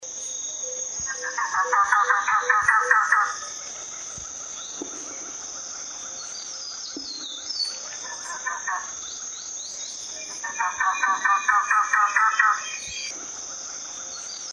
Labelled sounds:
Red-tailed Leaflove (Phyllastrephus scandens)
- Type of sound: call
- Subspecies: scandens
- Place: Farasutu Forest, Gambia
- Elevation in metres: 30
- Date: 2008-11-22 13:30